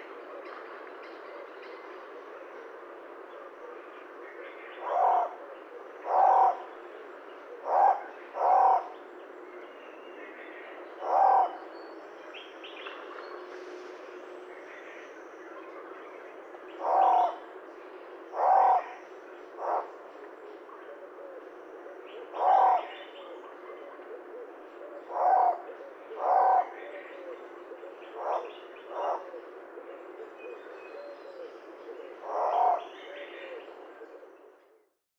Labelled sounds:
Guinea Turaco (Tauraco persa)
- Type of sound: call